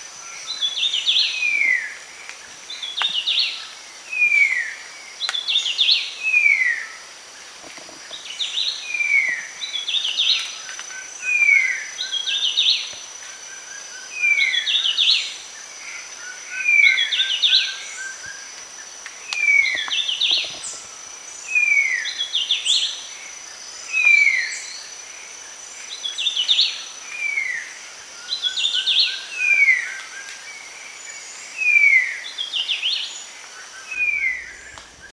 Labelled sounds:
Slaty-capped Shrike-Vireo (Vireolanius leucotis)
- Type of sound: song